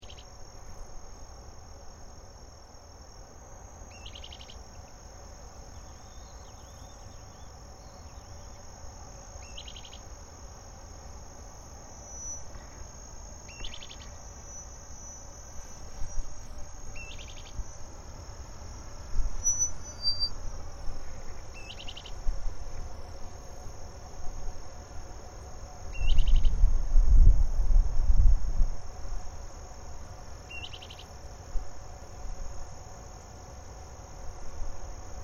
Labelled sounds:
Bran-colored Flycatcher (Myiophobus fasciatus)
- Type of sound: call
- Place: La Perla de Rocha, Departamento de Rocha, Uruguay
- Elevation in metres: 10
- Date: 2013-03-16 12:00
- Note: Bird was foraging for food in small trees in dry coastal forest